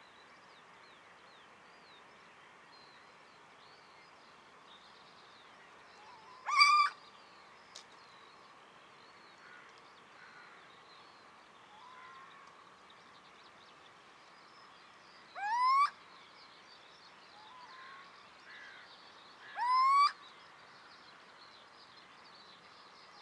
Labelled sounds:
Little Owl (Athene noctua)